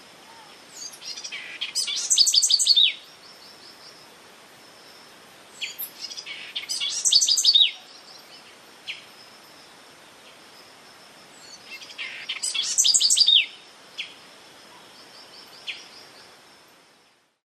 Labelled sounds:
House Wren (Troglodytes aedon)